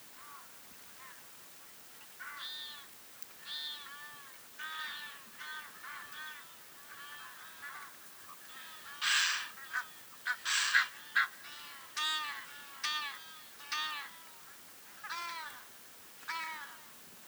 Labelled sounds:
Egyptian Goose (Alopochen aegyptiaca)
- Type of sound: call
- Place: Suedsee, Laupheim, Biberach, Tübingen, Baden-Württemberg, Germany
- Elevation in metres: 500
- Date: 2023-12-02 01:02